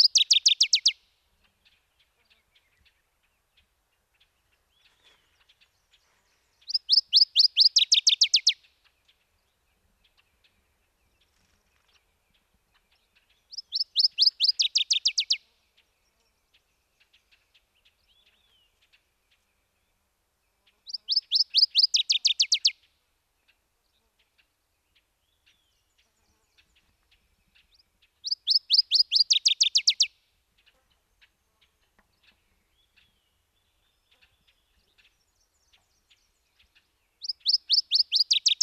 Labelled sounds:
Northern Waterthrush (Parkesia noveboracensis)
- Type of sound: song